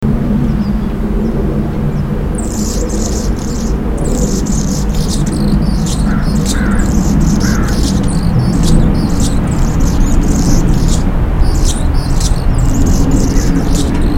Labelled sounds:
Anna's Hummingbird (Calypte anna)
- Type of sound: song
- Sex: male
- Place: 2310 North Wygant Street, North Portland, Multnomah County, Oregon, United States
- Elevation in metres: 60
- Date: 2019-08-17 06:39